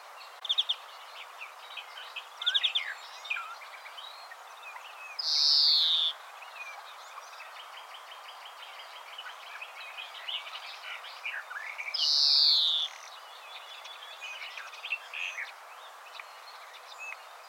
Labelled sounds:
European Greenfinch (Chloris chloris)
- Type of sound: song